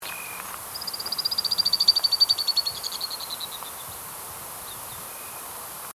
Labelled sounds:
White-throated Swift (Aeronautes saxatalis)
- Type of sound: call, flight call
- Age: adult
- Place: KOFA Queen Canyon, Yuma, Yuma County, Arizona, United States
- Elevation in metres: 750
- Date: 2023-05-06 08:00
- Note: about 40m away in Sonoran desert habitat near large cliffs